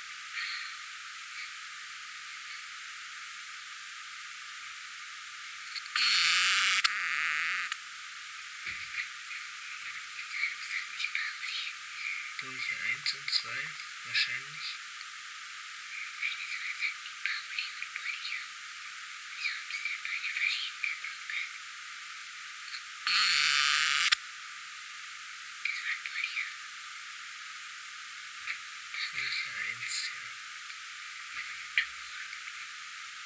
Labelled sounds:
Poecilimon pulcher
- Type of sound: calling song